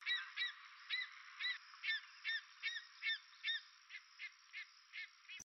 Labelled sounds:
Indian Spotted Eagle (Clanga hastata)
- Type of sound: Female calling to attract male, call
- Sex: female, male
- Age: adult
- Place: Belagavi, Karnataka, India
- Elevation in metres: 750
- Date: 2016-07-28 08:30